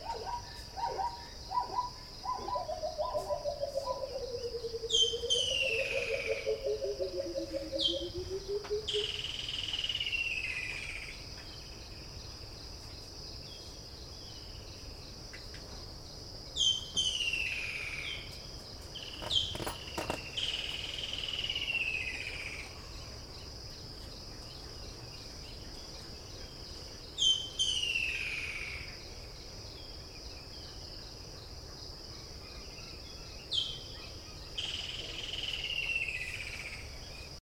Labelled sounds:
Woodland Kingfisher (Halcyon senegalensis)
- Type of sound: song